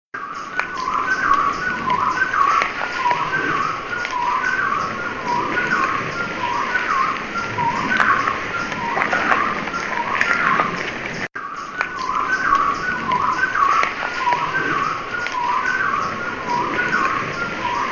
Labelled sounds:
Dark-backed Wood Quail (Odontophorus melanonotus)
- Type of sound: song
- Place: Reserva Geobotánico Pululahua, Pichincha, Ecuador
- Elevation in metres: 2000
- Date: 2021-10-23 06:15
- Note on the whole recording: Escuchada, en la parte de atras bajando al estero de la hacienda Niebli de Monjas